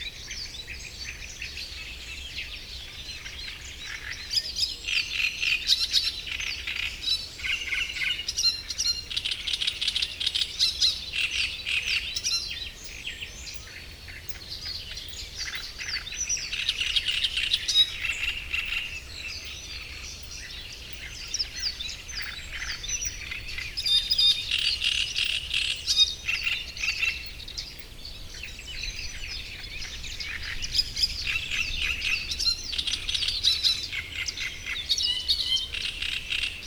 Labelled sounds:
Great Reed Warbler (Acrocephalus arundinaceus)
- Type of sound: song
- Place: Gmina Tykocin (near Kiermusy), białostocki, Podlaskie Voivodeship, Poland
- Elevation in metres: 100
- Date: 2014-05-13 04:47